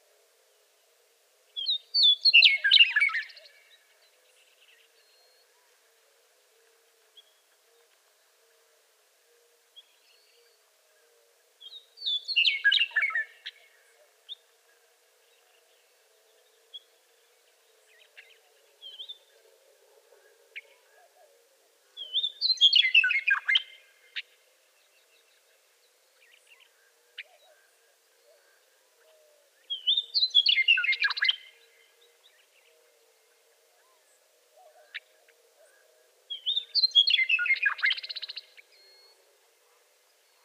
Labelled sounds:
Western Meadowlark (Sturnella neglecta)